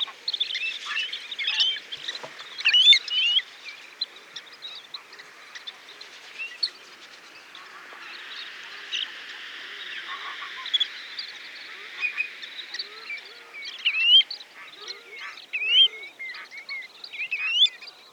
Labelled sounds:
Curlew Sandpiper (Calidris ferruginea)
- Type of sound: flight call
- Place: Zavkhan, Uvs, Mongolia
- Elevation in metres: 1100
- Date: 2022-09-06 07:30